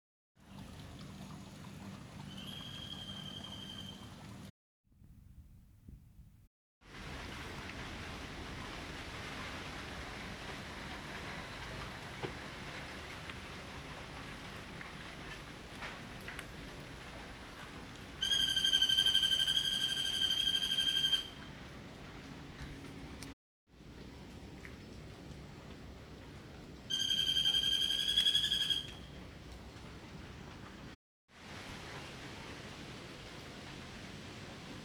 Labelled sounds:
Common Flameback (Dinopium javanense)
- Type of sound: song
- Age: adult
- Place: Sumatra, Kabupaten Pelalawan, Riau, Indonesia
- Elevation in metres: 30
- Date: 2021-04-10 15:00
- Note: Overcas, calm period between stiorm